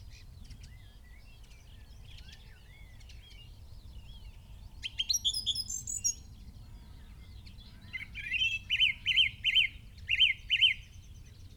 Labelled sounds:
Song Thrush (Turdus philomelos)
- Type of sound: song